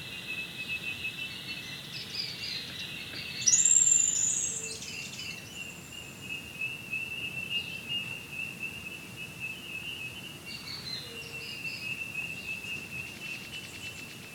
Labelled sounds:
Yellow-bellied Chat-Tyrant (Silvicultrix diadema)
- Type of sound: call